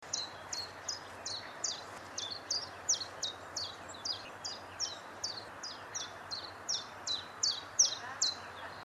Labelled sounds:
Common Chiffchaff (Phylloscopus collybita)
- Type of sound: song
- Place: Área urbana de Santo Tirso, Porto, Portugal
- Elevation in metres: 70
- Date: 2019-02-12 09:48